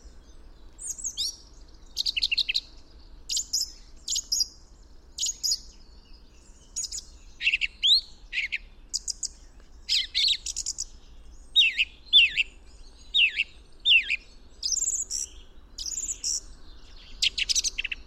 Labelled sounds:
Song Thrush (Turdus philomelos)
- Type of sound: song